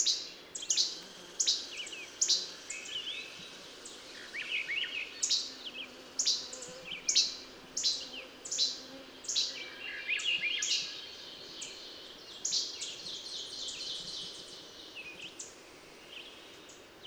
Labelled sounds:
Least Flycatcher (Empidonax minimus)
- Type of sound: song